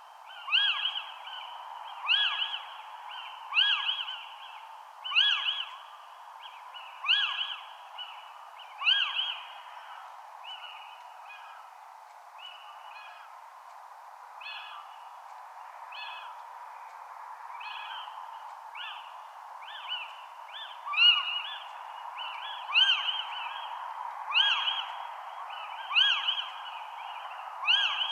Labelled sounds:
Little Owl (Athene noctua)
- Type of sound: call